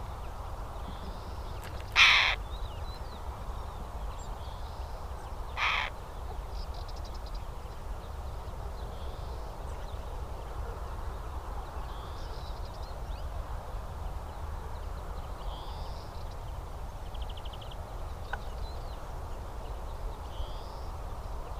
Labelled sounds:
Black-winged Kite (Elanus caeruleus)